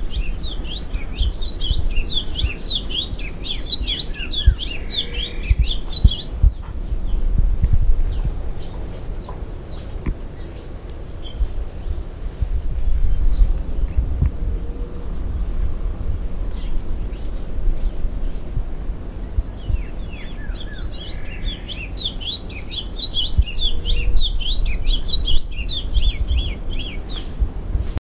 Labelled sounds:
Caqueta Seedeater (Sporophila murallae)
- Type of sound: song